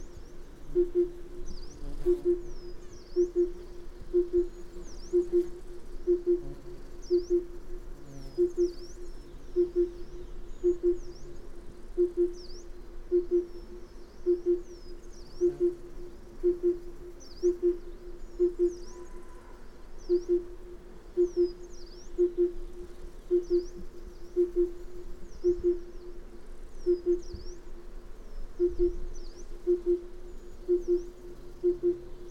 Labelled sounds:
Oriental Cuckoo (Cuculus optatus)
- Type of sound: song
- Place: Erdene, Töv, Mongolia
- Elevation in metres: 1700
- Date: 2018-06-28 19:00